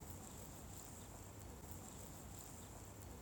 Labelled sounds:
Common Redpoll (Acanthis flammea)
- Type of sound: flight call
- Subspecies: unknown
- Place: Katowice Voivodeship (near Katowice), Katowice, Województwo Śląskie, Poland
- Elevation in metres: 260
- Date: 2023-12-01 10:20
- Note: Flammea/cabaret, identified by Martin Billard and Stanislas Wroza